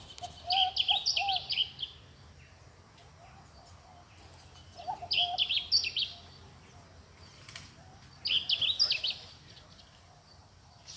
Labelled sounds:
Lemon-bellied Flyrobin (Microeca flavigaster)
- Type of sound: song
- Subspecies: flavigaster
- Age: adult
- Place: Moth Block (Casuarina Coastal Reserve Land Care Group) (near Tiwi), Darwin Municipality, Northern Territory, Australia
- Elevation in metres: 10
- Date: 2022-07-07 17:16